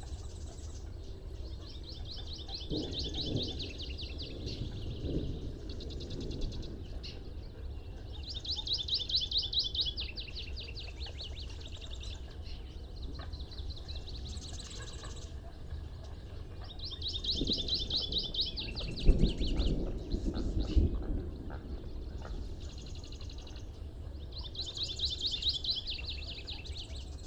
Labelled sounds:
Black-polled Yellowthroat (Geothlypis speciosa)